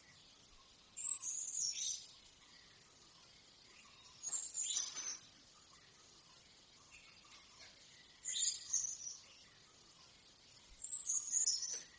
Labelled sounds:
Snowy-browed Flycatcher (Ficedula hyperythra)
- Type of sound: song
- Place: Mount Kerinci, West Sumatra, Sumatra, Indonesia
- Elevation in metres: 2100
- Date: 2015-02-25 07:30